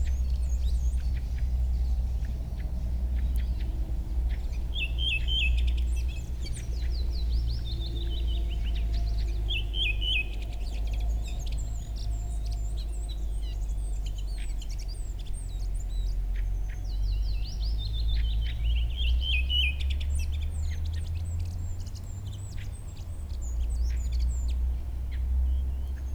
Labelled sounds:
Redwing (Turdus iliacus)
- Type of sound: song